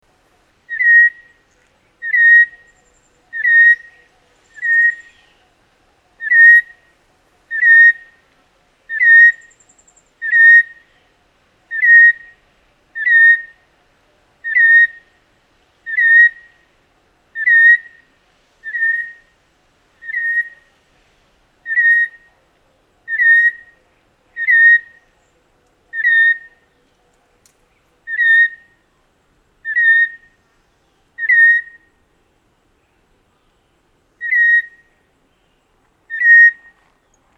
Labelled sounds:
Snowy-crowned Robin-Chat (Cossypha niveicapilla)
- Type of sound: song
- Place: Gambela, trail from the Metu road to the Baro River, Ethiopia
- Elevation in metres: 460
- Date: 2014-12-16 17:00
- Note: song from a single bird perched high in disturbed secondary forest